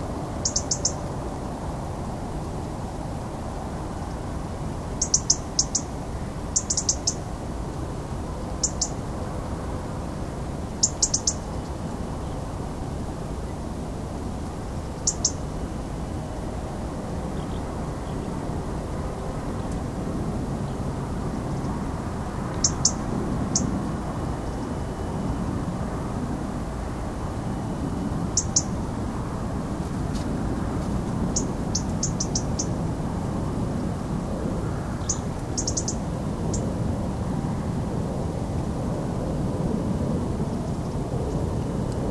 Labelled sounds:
European Robin (Erithacus rubecula)